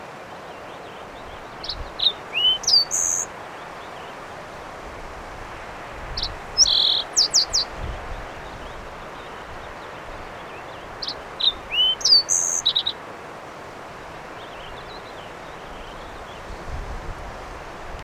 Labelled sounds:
Green-tailed Towhee (Pipilo chlorurus)
- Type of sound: song
- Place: Thomas Creek Trail, Elko County, Nevada, United States
- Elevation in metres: 2400
- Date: 2016-06-29 05:30